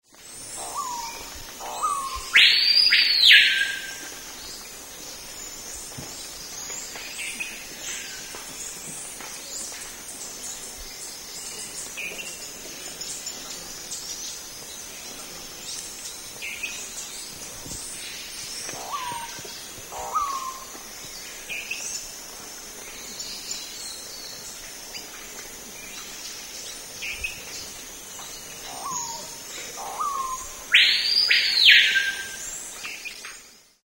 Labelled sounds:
Screaming Piha (Lipaugus vociferans)
- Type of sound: song
- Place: El Pauji, Venezuela
- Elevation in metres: 1000
- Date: 2007-04-02 17:00